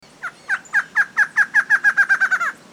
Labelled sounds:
Bar-crested Antshrike (Thamnophilus multistriatus)
- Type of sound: song
- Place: Zanjón del Burro, Cali, Valle del Cauca, Colombia
- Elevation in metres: 950
- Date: 2018-08-26 07:30